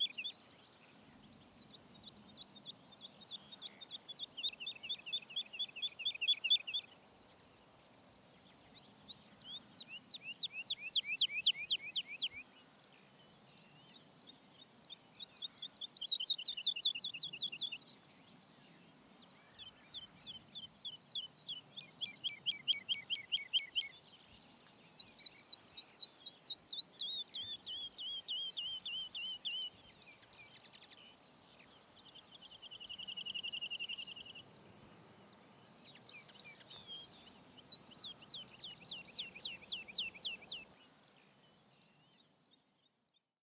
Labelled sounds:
Woodlark (Lullula arborea)
- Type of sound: song